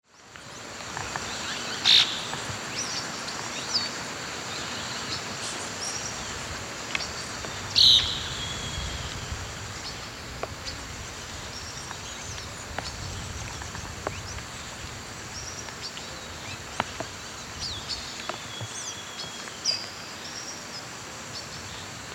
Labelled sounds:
Mottle-backed Elaenia (Elaenia gigas)
- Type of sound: call
- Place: Pastaza: 7 road km W Canelos, Ecuador
- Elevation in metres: 700
- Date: 1996-09-09 13:45